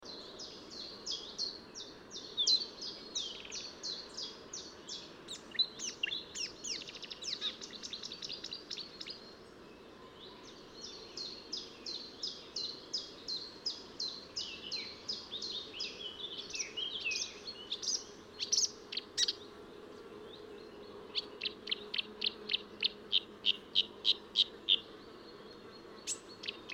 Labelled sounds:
Marsh Warbler (Acrocephalus palustris)
- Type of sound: song
- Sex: male
- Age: adult
- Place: Arrondissement de Pontarlier (near Sainte-Colombe), Doubs, Bourgogne-Franche-Comté, France
- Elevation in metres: 800
- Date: 2022-06-21 06:45